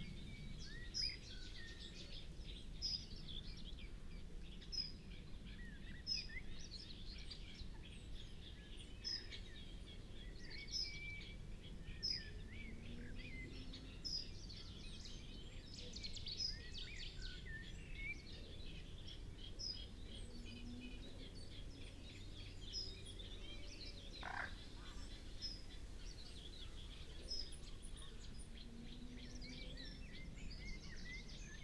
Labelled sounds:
Cetti's Warbler (Cettia cetti)
- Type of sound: song